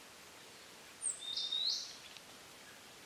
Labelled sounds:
Forest Elaenia (Myiopagis gaimardii)
- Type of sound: call
- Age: adult
- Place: Feliz Natal, Fazenda Bahia, Mato Grosso, Brazil
- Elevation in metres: 360
- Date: 2023-02-22 9:16
- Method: in the hand